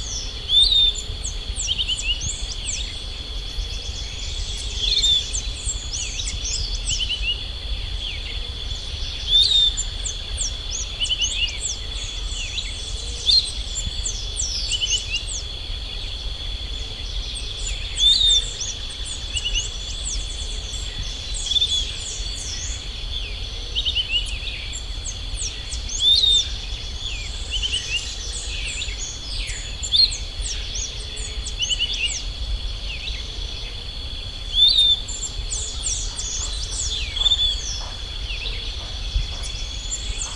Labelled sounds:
Piratic Flycatcher (Legatus leucophaius)
- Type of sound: song